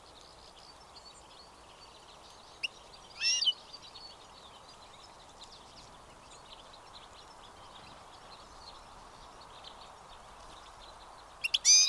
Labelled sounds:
European Goldfinch (Carduelis carduelis)